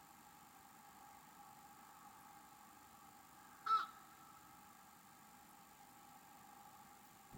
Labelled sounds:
Eurasian Bittern (Botaurus stellaris)
- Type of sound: flight call, nocturnal flight call
- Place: Lelystad, Flevoland, Netherlands
- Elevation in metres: 0
- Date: 2018-10-11 20:07